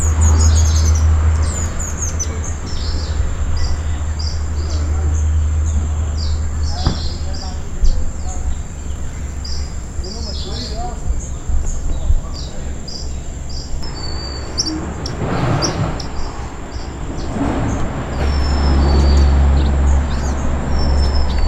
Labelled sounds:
Scaly-breasted Hummingbird (Phaeochroa cuvierii)
- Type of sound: song